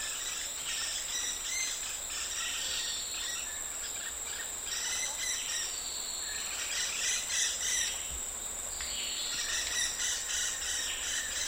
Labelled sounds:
Buff-necked Woodpecker (Meiglyptes tukki)
- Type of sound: call